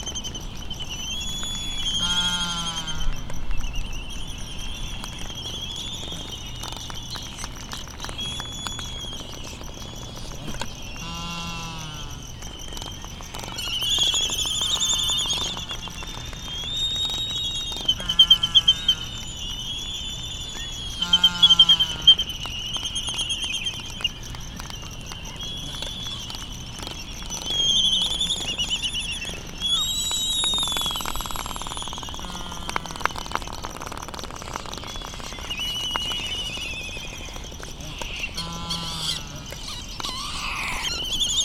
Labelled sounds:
Laysan Albatross (Phoebastria immutabilis)